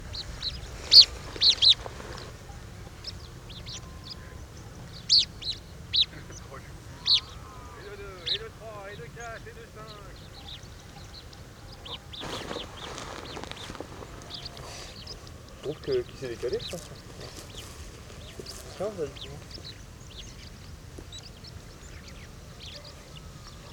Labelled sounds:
Richard's Pipit (Anthus richardi)
- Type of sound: flight call
- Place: Arrondissement d'Arles (near Saint-Martin-de-Crau), Bouches-du-Rhone, Provence-Alpes-Côte d'Azur, France
- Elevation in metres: 20
- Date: 2022-11-13 09:00